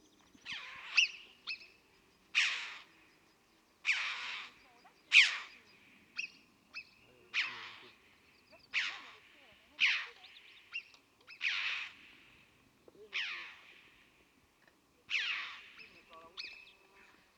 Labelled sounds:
Red-billed Chough (Pyrrhocorax pyrrhocorax)
- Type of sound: flight call
- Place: Arrondissement de Grenoble (near Villard-de-Lans), Isere, Auvergne-Rhône-Alpes, France
- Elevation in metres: 1900
- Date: 2022-05-27 08:00